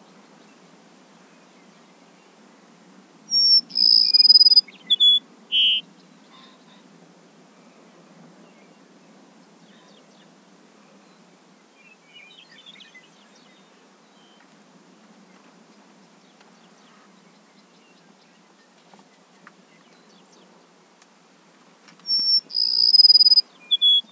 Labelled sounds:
Cassin's Sparrow (Peucaea cassinii)
- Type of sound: song